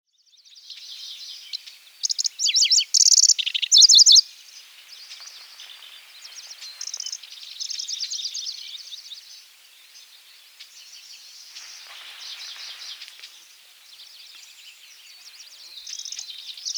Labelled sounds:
Pallas's Grasshopper Warbler (Helopsaltes certhiola)
- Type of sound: song
- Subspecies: centralasiae
- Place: Belaya Uba, Ridder, Kazakhstan
- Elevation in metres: 750
- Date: 2013-06-30 08:30